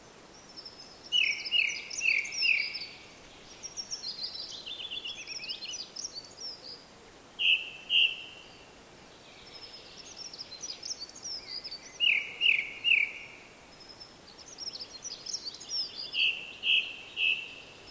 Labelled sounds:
Ring Ouzel (Turdus torquatus)
- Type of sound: song